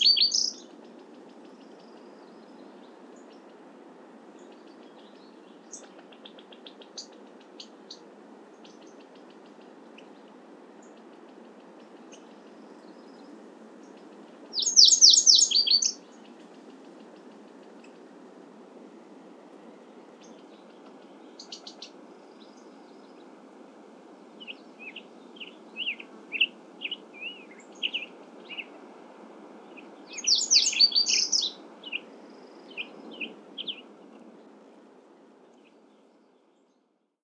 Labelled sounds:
American Yellow Warbler (Setophaga aestiva)
- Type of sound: song